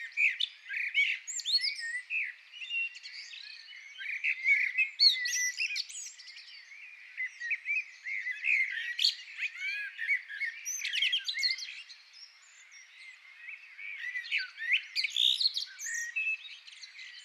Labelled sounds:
Common Blackbird (Turdus merula)